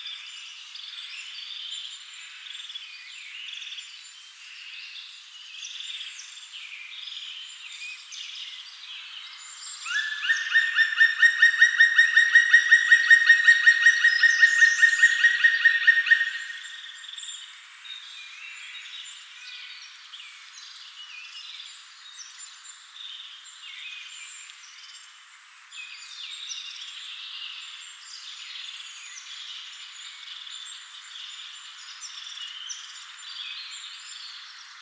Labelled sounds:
Black Woodpecker (Dryocopus martius)
- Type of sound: song